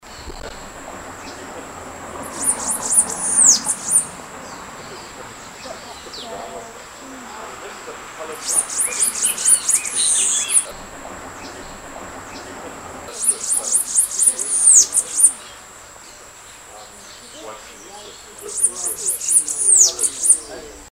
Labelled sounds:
Bananaquit (Coereba flaveola)
- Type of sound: song
- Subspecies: mexicana
- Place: Pan American Highway near Palmar Sur, Costa Rica
- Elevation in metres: 100
- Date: 2012-07-01